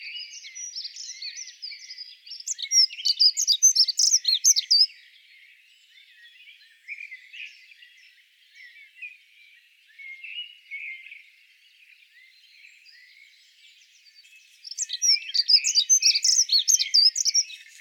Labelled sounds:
Dunnock (Prunella modularis)
- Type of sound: song
- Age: adult
- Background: Dunnock (Prunella modularis)
- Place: Hattem, Hattem, Gelderland, Netherlands
- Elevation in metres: 0
- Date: 2024-03-07 06:41